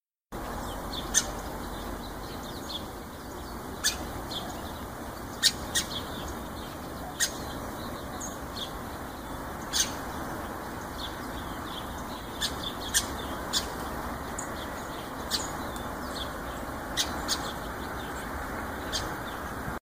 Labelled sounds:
Canyon Towhee (Melozone fusca)
- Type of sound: call
- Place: Silver City, Grant County, New Mexico, United States
- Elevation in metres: 1800
- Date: 2015-09-05 08:00